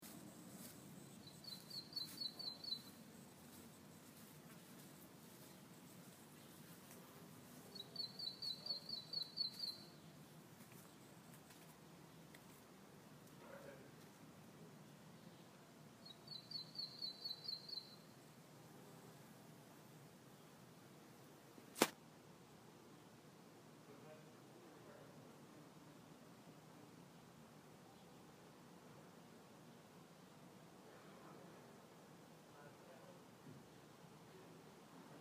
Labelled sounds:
Great Tit (Parus major)
- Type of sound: song
- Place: Le Jardin de l'Iris (near Saint-Josse-ten-Noode), Bruxelles, Belgium
- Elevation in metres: 30
- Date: 2018-04-14 14:30